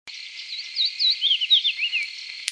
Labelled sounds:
Mangrove Warbler (Setophaga petechia)
- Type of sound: song
- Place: Celestun, Yucatan, Mexico